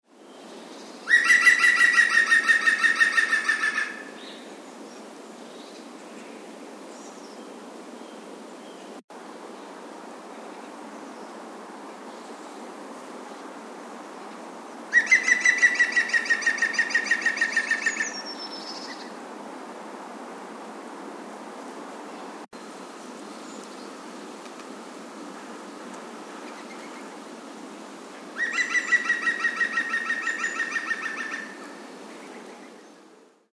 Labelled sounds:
European Green Woodpecker (Picus viridis)
- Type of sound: song
- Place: Zorgvliet, Den Haag, ZH, Netherlands
- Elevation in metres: 4
- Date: 2011-03-06 10:20
- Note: Intervals shortened. (The first was 3:22 min)